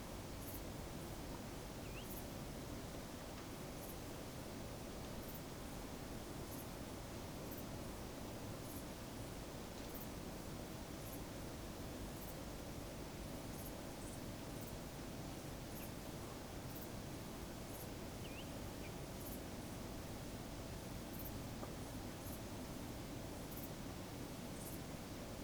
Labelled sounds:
Spotted Redshank (Tringa erythropus)
- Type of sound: nocturnal flight call
- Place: Les Molières, Essonne, Île-de-France, France
- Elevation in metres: 170
- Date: 2021-08-20 03:53
- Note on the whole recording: Migrant bird calling during a long time